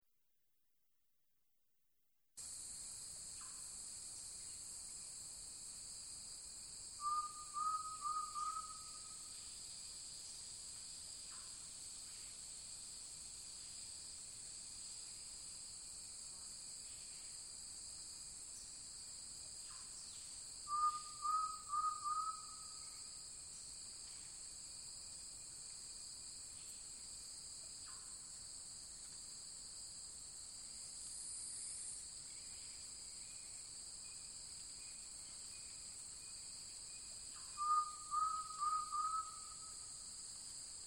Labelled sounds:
Undulated Tinamou (Crypturellus undulatus)
- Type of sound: song
- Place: Sachavacayoc Lodge, Tambopata, Peru
- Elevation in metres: 270
- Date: 2003-09-23 12:50